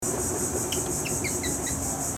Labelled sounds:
Pearly-vented Tody-Tyrant (Hemitriccus margaritaceiventer)
- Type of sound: alarm call
- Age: adult
- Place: Melgar, Melgar, Tolima, Colombia
- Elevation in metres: 360
- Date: 2022-10-05 09:30